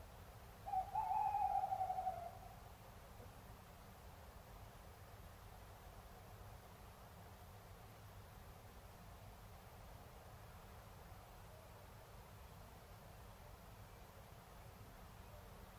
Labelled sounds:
Tawny Owl (Strix aluco)
- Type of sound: song